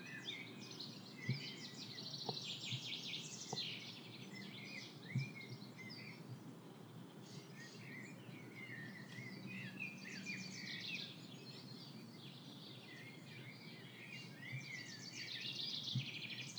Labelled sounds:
Eurasian Blackcap (Sylvia atricapilla)